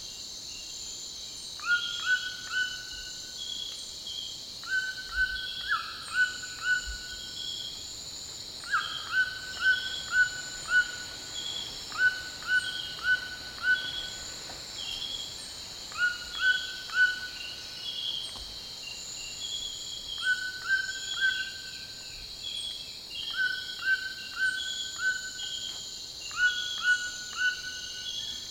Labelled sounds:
White-throated Toucan (Ramphastos tucanus)
- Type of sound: song